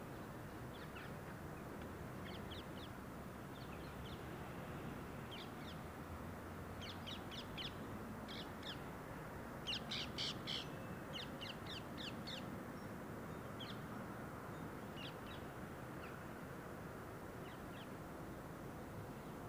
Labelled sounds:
Rose-ringed Parakeet (Psittacula krameri)
- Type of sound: flight call
- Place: IJsselstein, IJsselstein, Utrecht, Netherlands
- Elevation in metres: 0
- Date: 2020-05-30 08:36